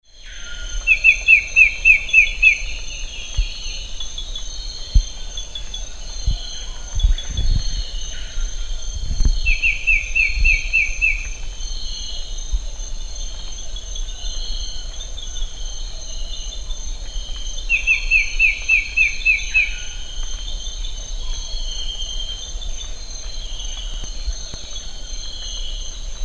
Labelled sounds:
Black-headed Antbird (Percnostola rufifrons)
- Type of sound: song
- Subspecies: jensoni
- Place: Sabalillo, Loreto, Peru
- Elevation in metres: 100
- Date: 2009-04-28 5:50